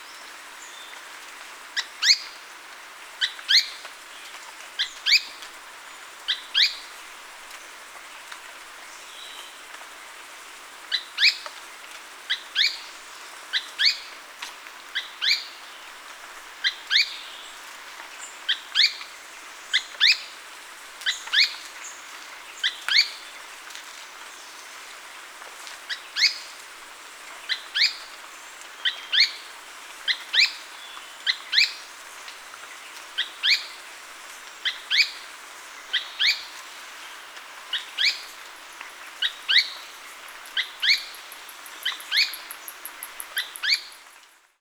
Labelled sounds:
Azara's Spinetail (Synallaxis azarae)
- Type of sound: song